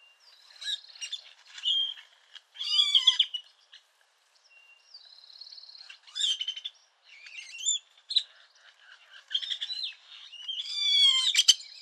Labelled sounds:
Great-tailed Grackle (Quiscalus mexicanus)